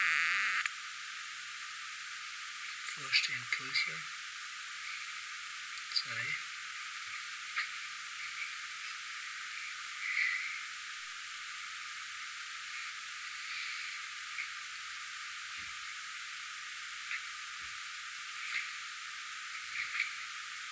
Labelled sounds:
Poecilimon pulcher
- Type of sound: calling song